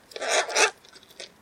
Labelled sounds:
Hooded Crow (Corvus cornix)
- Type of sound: subsong, juvenile grunt
- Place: Berlin-Kreuzberg, Germany
- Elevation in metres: 40
- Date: 2022-08-08 08:21